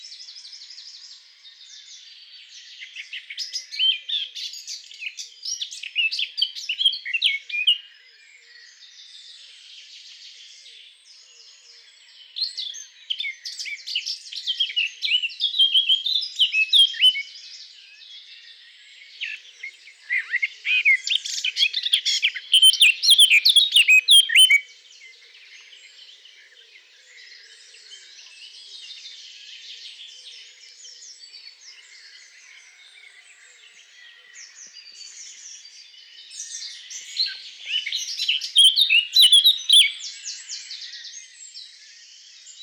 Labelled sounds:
Eurasian Blackcap (Sylvia atricapilla)
- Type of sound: song, vario
- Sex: male
- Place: Saint-Forget, Yvelines, Île-de-France, France
- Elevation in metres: 100
- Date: 2018-06-10 06:00